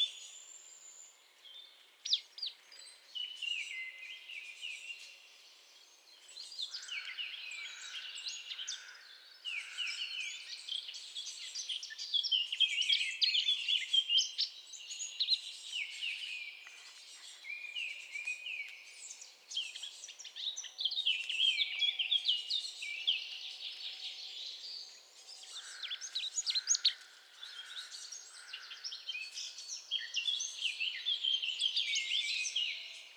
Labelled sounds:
Marsh Tit (Poecile palustris)